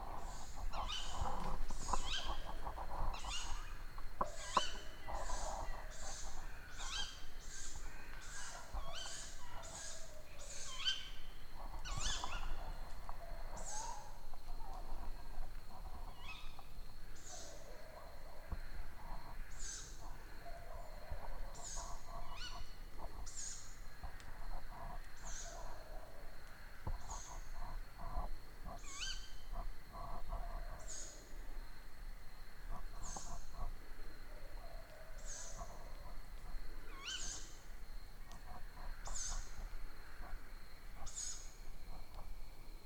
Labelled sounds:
Tawny Owl (Strix aluco)
- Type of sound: call
- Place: Manziana, Metropolitan City of Rome Capital, Lazio, Italy
- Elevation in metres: 260
- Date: 2023-05-18 21:00